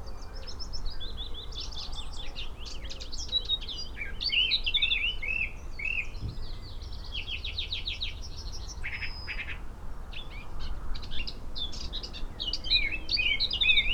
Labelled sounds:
Eurasian Blackcap (Sylvia atricapilla)
- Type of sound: song